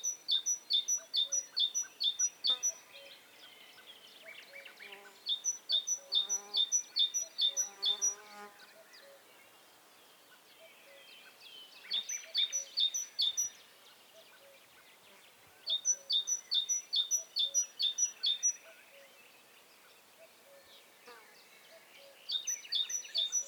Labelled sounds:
Great Tit (Parus major)
- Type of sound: song